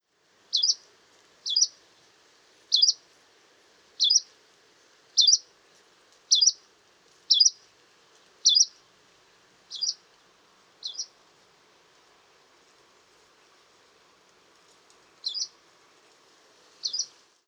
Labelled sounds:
Hume's Leaf Warbler (Phylloscopus humei)
- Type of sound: call
- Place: Brandholmen, Nyköping, Södermanland, Sweden
- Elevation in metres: 0
- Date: 2021-01-03 13:09